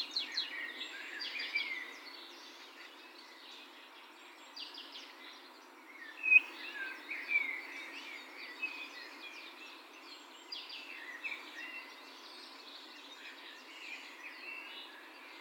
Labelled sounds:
European Goldfinch (Carduelis carduelis)